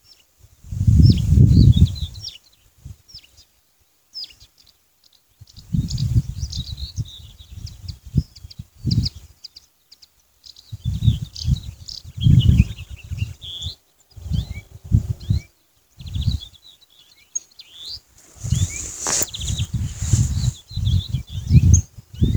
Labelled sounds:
Blyth's Reed Warbler (Acrocephalus dumetorum)
- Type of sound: song